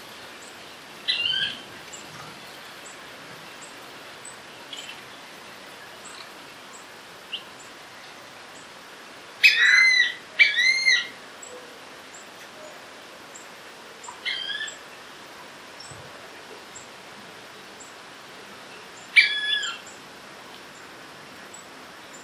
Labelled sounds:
Narrow-billed Woodcreeper (Lepidocolaptes angustirostris)